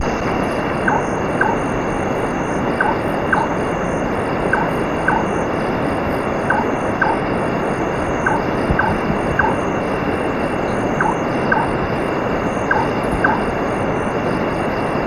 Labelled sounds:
Large-tailed Nightjar (Caprimulgus macrurus)
- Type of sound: song
- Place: Kali Batu Putih, Halmahera, Indonesia
- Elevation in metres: 90
- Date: 1997-07-31